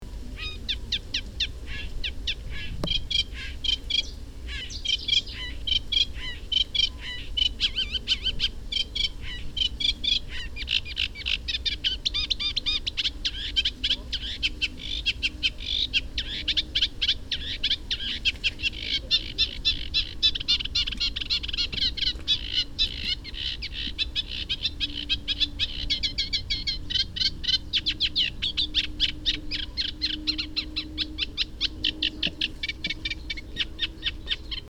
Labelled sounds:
Eurasian Reed Warbler (Acrocephalus scirpaceus)
- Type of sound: song
- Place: Lattes, Hérault, Languedoc-Roussillon Midi-Pyrénées, France
- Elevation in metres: 0
- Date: 2016-05-12 10:30
- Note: Recorded with Tascam DR05 and amplified parabole Wildtronics, mono model Normaliszed with Audacity Habitat : reed